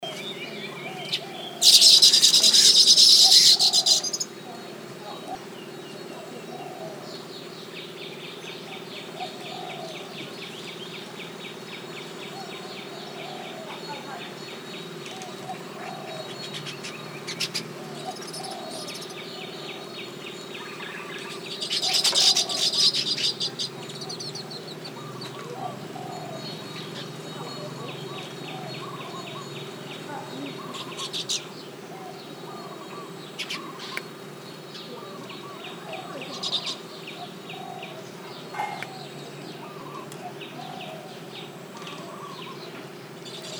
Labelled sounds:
Baya Weaver (Ploceus philippinus)
- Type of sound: song
- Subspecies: angelorum
- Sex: male
- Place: Chhrieave, nr Siem Reap, Cambodia
- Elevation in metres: 10
- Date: 2013-03-13 16:50
- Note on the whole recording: Displaying and calling at a nest high in the canopy of tall trees around rural houses [subspecies Id could be incorrect?] Same colony as in XC157270 but not the same individual